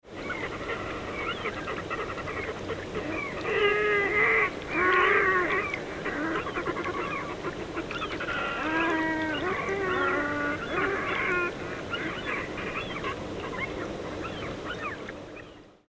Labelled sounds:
Red-necked Grebe (Podiceps grisegena)
- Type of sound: song
- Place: Kallerö, Östhammar, Uppland, Sweden
- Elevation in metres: 10
- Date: 2015-06-13 23:50